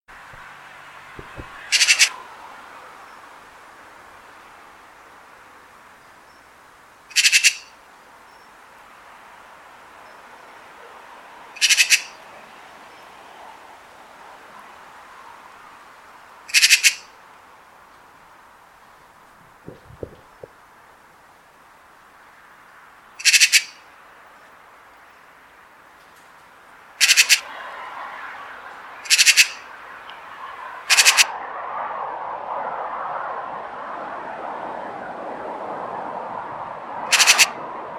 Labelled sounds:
Eurasian Magpie (Pica pica)
- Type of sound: Think it is a call, call
- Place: Sefton Park in Liverpool, United Kingdom
- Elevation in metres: 20
- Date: 2018-08-14 09:30
- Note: Recorded with my ZOOM H5 Handy recorder. Applied High Pass Filter with Audacity Getting out of the car at the parking lot and the Magpie sitting in a tree. I make a recording and try to take pictures at the same time. It was raining and noise form the roads and airplane. But I´m happy, not so much with the picture, but the sound is OK. Picture 1